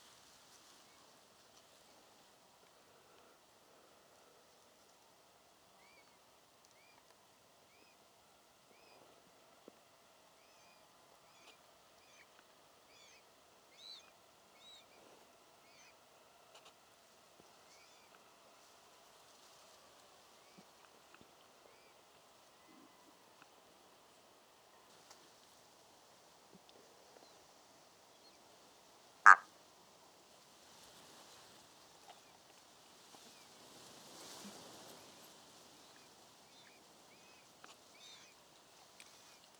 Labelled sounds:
Red-throated Loon (Gavia stellata)